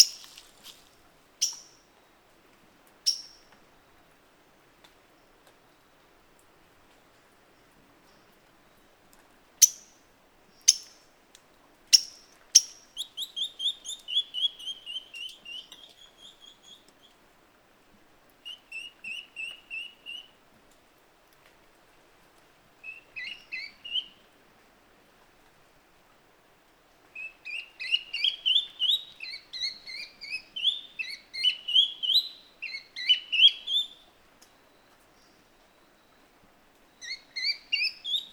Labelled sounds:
Grey-throated Leaftosser (Sclerurus albigularis)